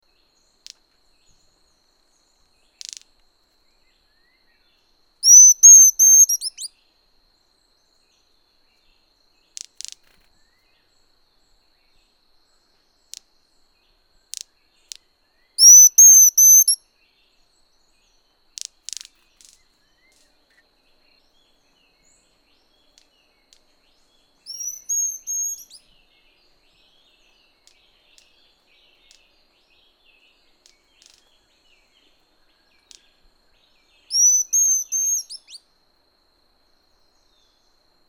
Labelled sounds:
Bronze-olive Pygmy Tyrant (Pseudotriccus pelzelni)
- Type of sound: song
- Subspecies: pelzelni
- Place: Santa Cecilia track, above Paquisha, Zamora-Chinchipe, Ecuador
- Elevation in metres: 1800
- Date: 2011-08-08 10:00
- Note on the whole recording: alternate song type in response to playback of XC86147